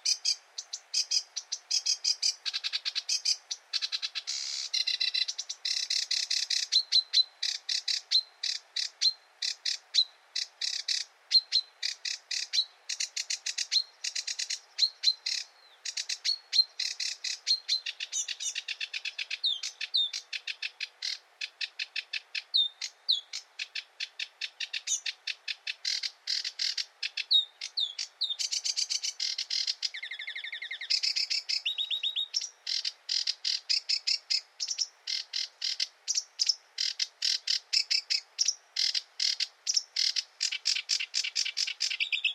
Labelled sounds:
Sedge Warbler (Acrocephalus schoenobaenus)
- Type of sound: song